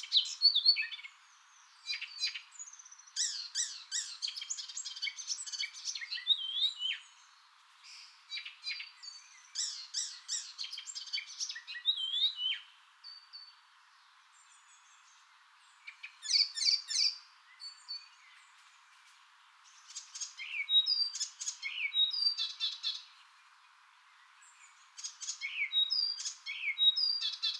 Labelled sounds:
Icterine Warbler (Hippolais icterina)
- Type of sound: song